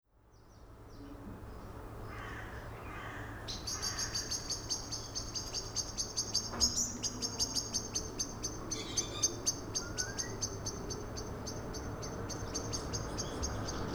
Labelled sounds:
Common Blackbird (Turdus merula)
- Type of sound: alarm call
- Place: Walheim, Baden-Württemberg, Germany
- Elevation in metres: 180
- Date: 2015-07-28